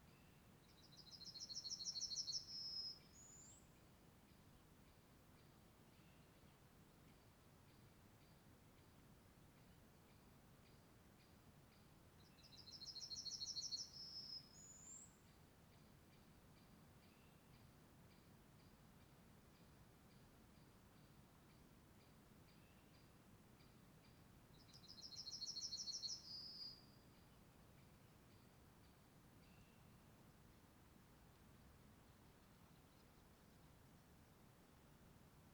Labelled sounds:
Yellowhammer (Emberiza citrinella)
- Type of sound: song